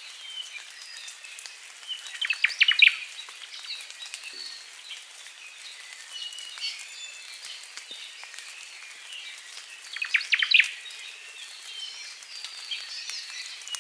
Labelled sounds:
Omao (Myadestes obscurus)
- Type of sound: song